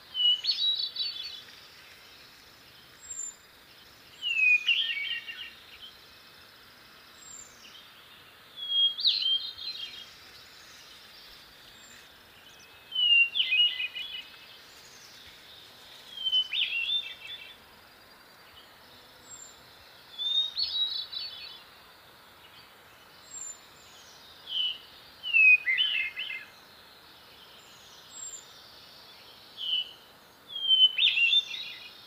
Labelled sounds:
Hermit Thrush (Catharus guttatus)
- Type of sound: song